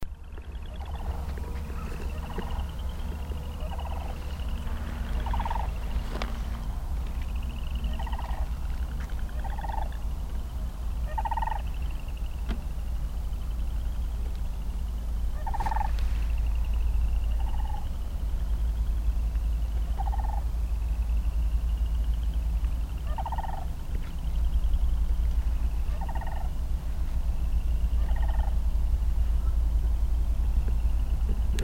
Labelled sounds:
Sandhill Crane (Antigone canadensis)
- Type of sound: call
- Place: East Glacier Marsh, Glacier County, Montana, United States
- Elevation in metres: 1500
- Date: 2016-04-29 14:58